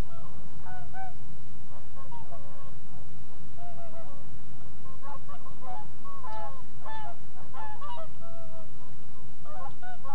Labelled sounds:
Whooper Swan (Cygnus cygnus)
- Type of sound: nocturnal flight call